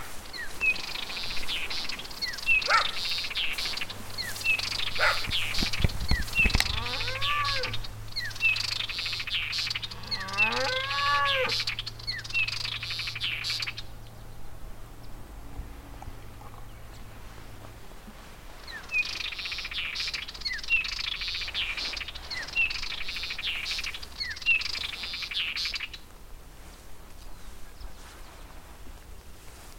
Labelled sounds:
Apolinar's Wren (Cistothorus apolinari)
- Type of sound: song
- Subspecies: apolinari
- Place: Vereda Suse, Aquitania, Lago de Tota (5.495, -72.948) - Aquitania, Boyacá, Colombia
- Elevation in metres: 3015
- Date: 2020-03-15 08:30